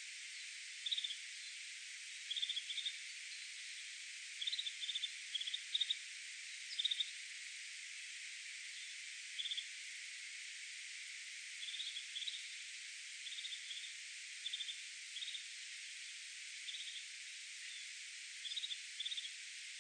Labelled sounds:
European Crested Tit (Lophophanes cristatus)
- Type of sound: call